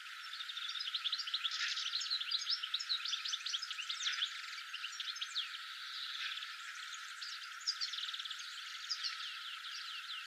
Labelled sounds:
European Goldfinch (Carduelis carduelis)